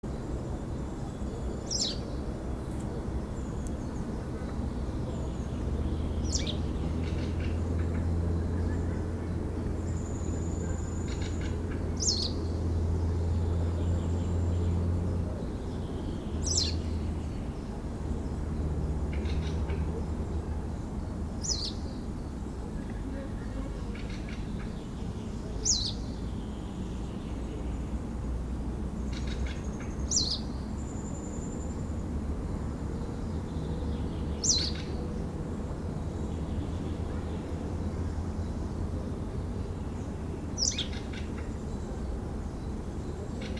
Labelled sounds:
White Wagtail (Motacilla alba)
- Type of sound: call
- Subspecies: alba
- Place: Cheboksary, gorod Cheboksary, Chuvashia, Russian Federation
- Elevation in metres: 160
- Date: 2016-06-21 14:00